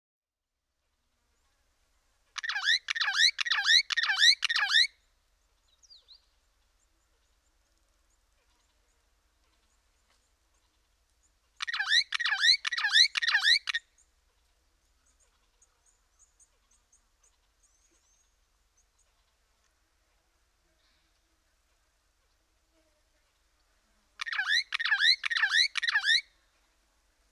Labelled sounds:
Burchell's Starling (Lamprotornis australis)
- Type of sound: song
- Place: Manyeleti Game Reserve, South Africa
- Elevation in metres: 360
- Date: 2023-08-31 07:30